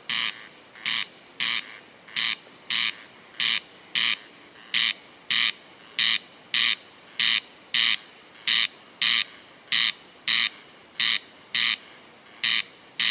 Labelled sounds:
Corn Crake (Crex crex)
- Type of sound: song